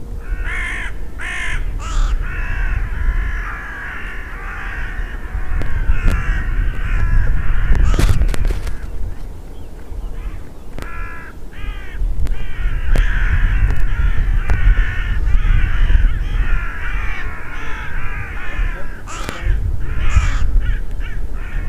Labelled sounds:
Carrion Crow (Corvus corone)
- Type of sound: call
- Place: Linden, Cuijk, Noord-Brabant, Netherlands
- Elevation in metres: 10
- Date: 2021-04-28 20:56